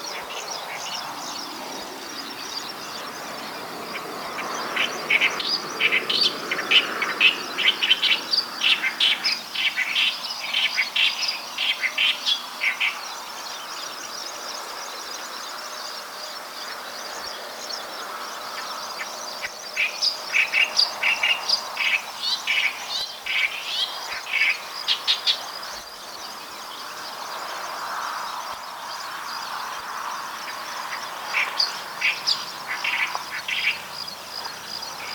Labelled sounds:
Clamorous Reed Warbler (Acrocephalus stentoreus)
- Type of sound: song